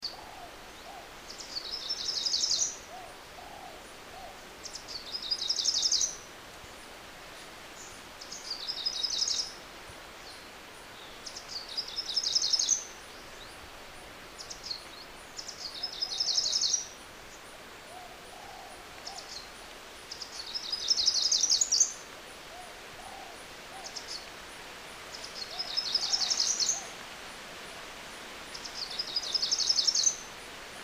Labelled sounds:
Grey-breasted Prinia (Prinia hodgsonii)
- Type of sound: call, song
- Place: Andong Bor Community Forest, Oddar Meanchey Province, Cambodia
- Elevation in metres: 60
- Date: 2010-11-07 06:35